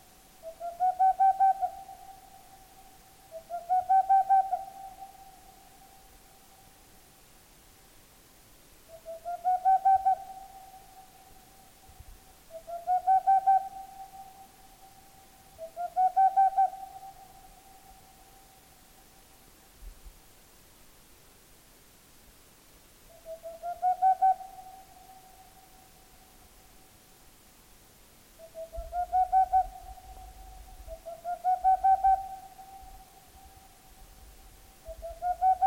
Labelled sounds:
Boreal Owl (Aegolius funereus)
- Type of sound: song